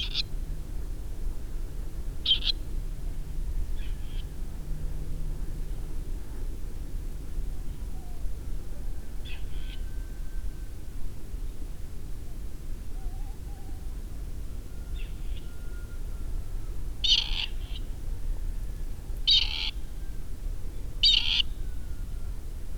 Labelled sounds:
Grey Partridge (Perdix perdix)
- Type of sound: call